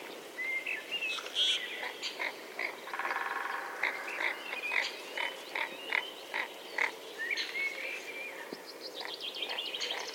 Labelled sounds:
Common Goldeneye (Bucephala clangula)
- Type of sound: call
- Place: Tyresta National Park, Sweden
- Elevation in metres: 70
- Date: 2021-04-04 07:00